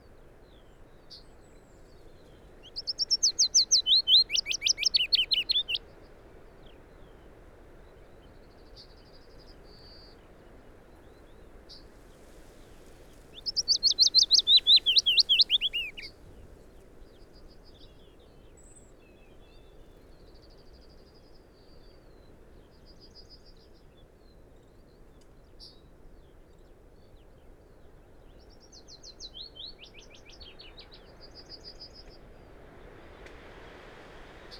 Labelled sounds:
Willow Warbler (Phylloscopus trochilus)
- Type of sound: song
- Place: Ryedale District (near West Lutton), North Yorkshire, England, United Kingdom
- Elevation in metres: 100
- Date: 2015-05-16 06:53